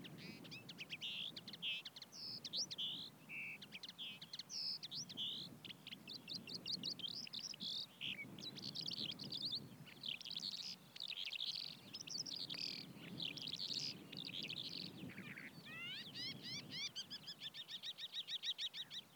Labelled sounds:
Calandra Lark (Melanocorypha calandra)
- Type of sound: song